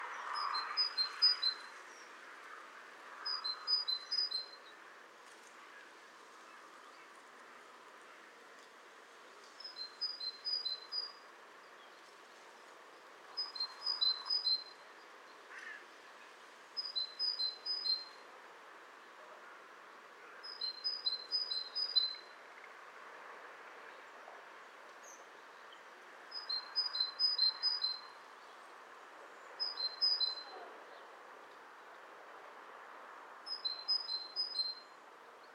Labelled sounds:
Great Tit (Parus major)
- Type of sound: song
- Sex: male
- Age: adult
- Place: Pecq, Hainaut, Wallonie, Belgium
- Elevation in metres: 20
- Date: 2020-10-25 10:30